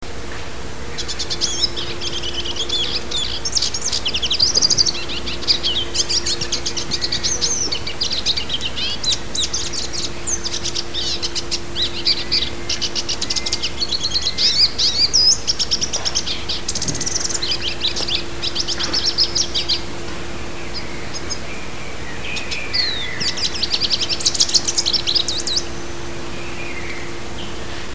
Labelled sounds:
Yellow-faced Siskin (Spinus yarrellii)
- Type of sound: song
- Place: Serra de Baturité, Ceará, Brazil
- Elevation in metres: 500
- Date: 2006-01-21 08:00